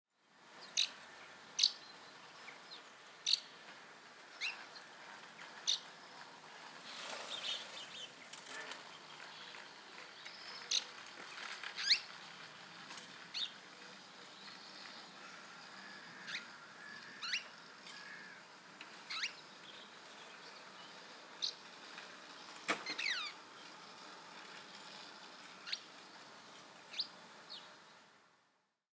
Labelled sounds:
Eurasian Crag Martin (Ptyonoprogne rupestris)
- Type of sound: call
- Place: Cordes-sur-Ciel, Tarn, Occitanie, France
- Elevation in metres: 280
- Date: 2022-09-24 10:45